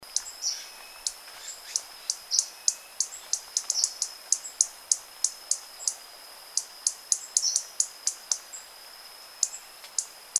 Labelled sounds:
Black-headed Myzomela (Myzomela melanocephala)
- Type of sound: call
- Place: Chupukama Ridge Guadalcanal 1400m, Solomon Islands
- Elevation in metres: 1400
- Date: 2015-09-12 13:18